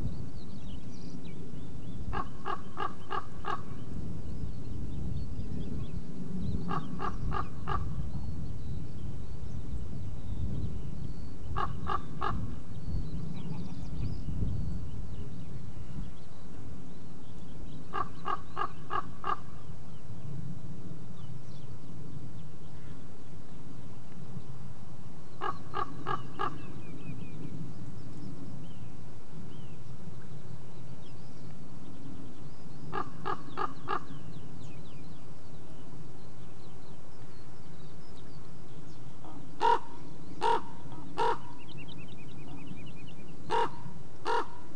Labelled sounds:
Northern Raven (Corvus corax)
- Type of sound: call